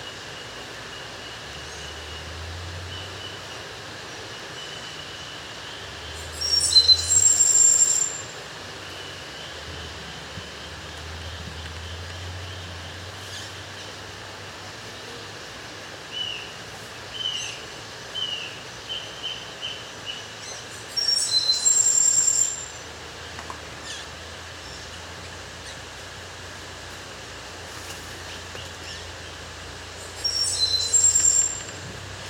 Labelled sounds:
Slate-colored Seedeater (Sporophila schistacea)
- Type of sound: song